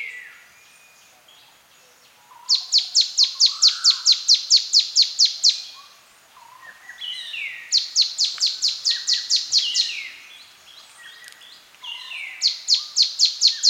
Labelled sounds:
Rufescent Prinia (Prinia rufescens)
- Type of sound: call